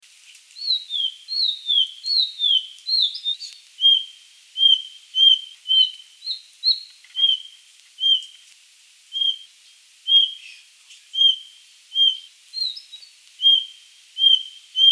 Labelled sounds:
Iringa Akalat (Sheppardia lowei)
- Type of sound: song
- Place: Uswun Unga Scarp Fores Nat Forest Reserve, above Uluti, Udzungwa Mts., Tanzania
- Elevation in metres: 1600
- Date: 2017-10-04 13:56